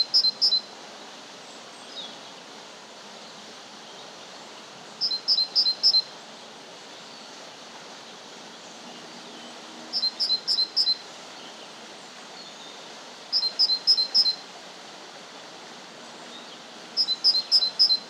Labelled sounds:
Great Tit (Parus major)
- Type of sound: song